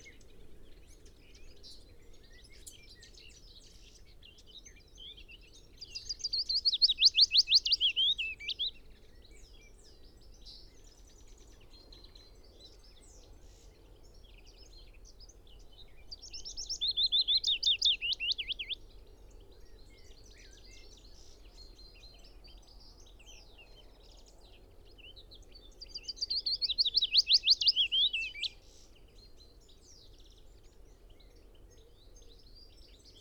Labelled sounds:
Willow Warbler (Phylloscopus trochilus)
- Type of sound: song